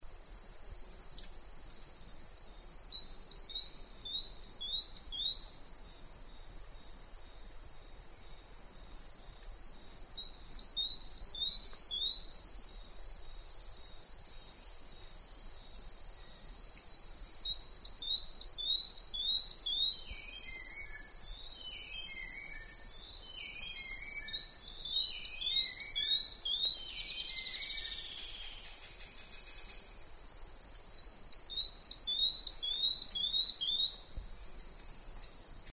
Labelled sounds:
Dusky Leaftosser (Sclerurus obscurior)
- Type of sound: song
- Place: Montezuma Peak Road, Pueblo Rico, Risaralda, W Andes - Tatama National Park, Colombia
- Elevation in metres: 1400
- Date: 2012-05-03 11:00